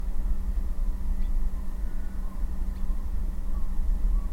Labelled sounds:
Sanderling (Calidris alba)
- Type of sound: nocturnal flight call
- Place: Great Britain, North Yorkshire, England, United Kingdom
- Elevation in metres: 30
- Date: 2021-07-23 00:30